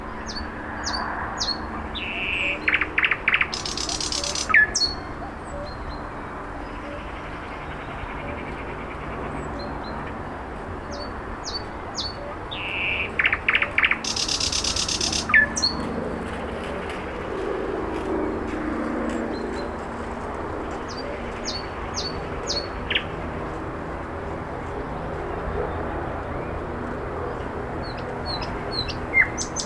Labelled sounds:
Thrush Nightingale (Luscinia luscinia)
- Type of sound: song
- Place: Greifswald, Mecklenburg-Vorpommern, Germany
- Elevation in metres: 0
- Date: 2016-05-16 23:00